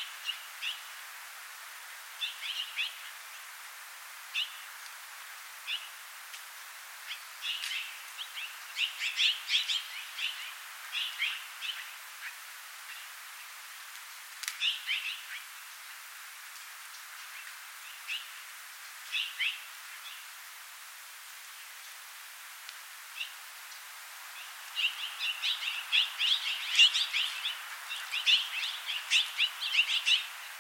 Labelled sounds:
Mexican Jay (Aphelocoma wollweberi)
- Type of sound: call